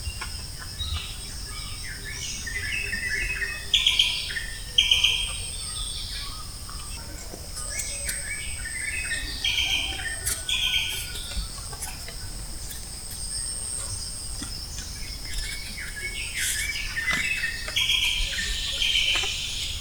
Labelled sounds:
Greater Racket-tailed Drongo (Dicrurus paradiseus)
- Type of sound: call
- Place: Nilambur, Malappuram, Kerala, India
- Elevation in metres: 30
- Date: 2015-12-03 07:12